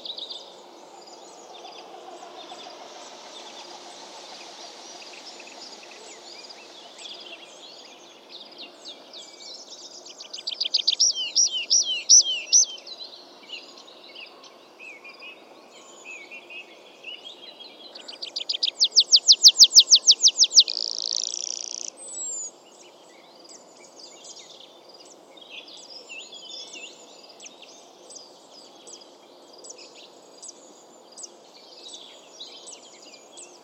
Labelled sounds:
Tree Pipit (Anthus trivialis)
- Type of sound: song